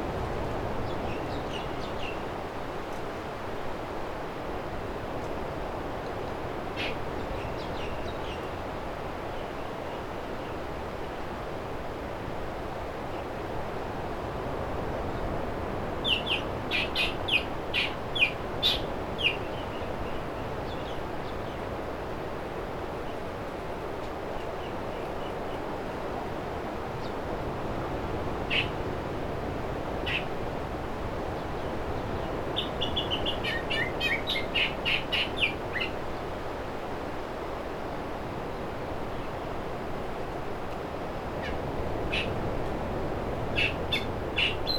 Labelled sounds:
Cook Reed Warbler (Acrocephalus kerearako)
- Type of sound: song